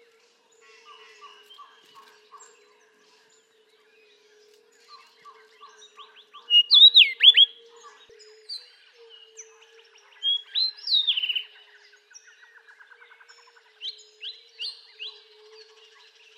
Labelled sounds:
Happy Wren (Pheugopedius felix)